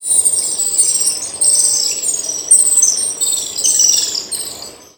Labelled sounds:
Little Swift (Apus affinis)
- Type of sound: flight call, song
- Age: adult
- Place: Idawlon, Chtouka Ait Baha Province, Souss-Massa, Morocco
- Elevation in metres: 40
- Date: 2023-04-15 09:00
- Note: Oiseaux volant autour des nids